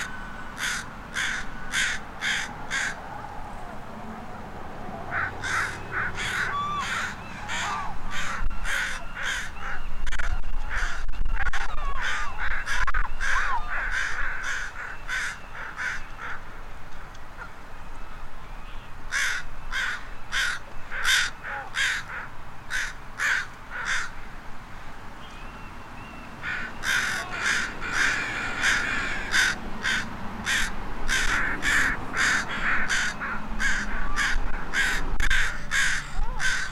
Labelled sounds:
American Crow (Corvus brachyrhynchos)
- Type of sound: call